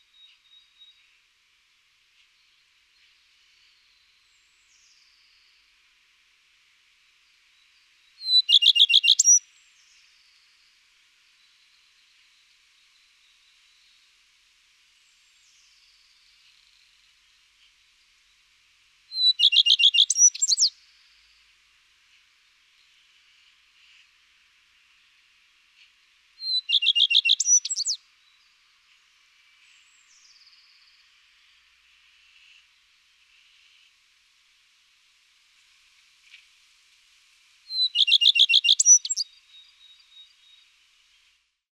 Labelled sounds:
Common Redstart (Phoenicurus phoenicurus)
- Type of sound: song